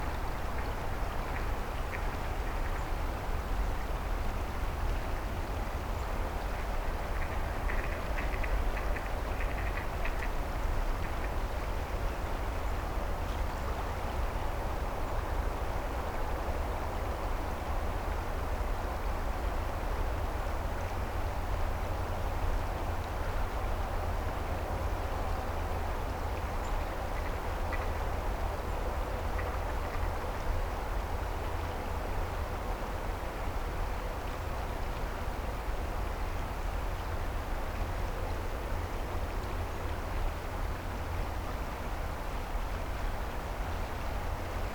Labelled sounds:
Mallard (Anas platyrhynchos)
- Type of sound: call
- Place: Valley Forge National Historical Park, Montgomery County, Pennsylvania, United States
- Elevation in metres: 60
- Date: 2017-01-16 14:27